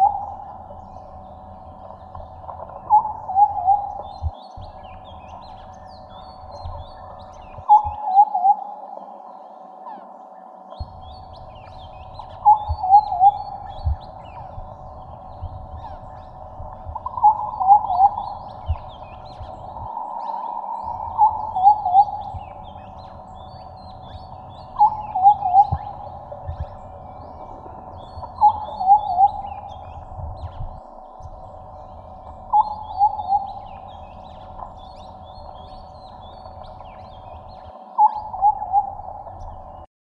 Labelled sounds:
Indian Scimitar Babbler (Pomatorhinus horsfieldii)
- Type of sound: song